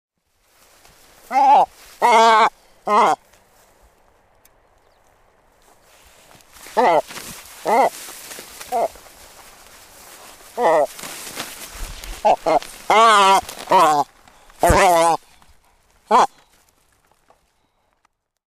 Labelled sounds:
Great Cormorant (Phalacrocorax carbo)
- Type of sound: call, distress sounds
- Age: juvenile
- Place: Golfteich, Duene, Heligoland, Schleswig-Holstein, Germany
- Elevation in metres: 0
- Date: 2012-10-18 08:55
- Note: Calls of a weak frightened bird in distress. Bird was seen crash-landing in some low bushes and was removed from there (here the recording was made). Bird placed back on the banks of the pond it came from. Found dead two days later. Recording equipment: Sennheiser ME67, Sound Devices 702